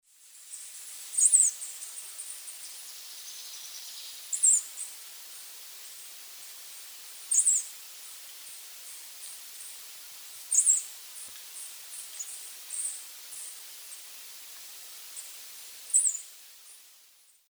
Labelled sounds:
Beryl-spangled Tanager (Tangara nigroviridis)
- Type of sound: call, calls
- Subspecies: nigroviridis
- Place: Napo: 'Cabañas San Isidro', 1-2 km SW Cosanga, Ecuador
- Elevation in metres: 2100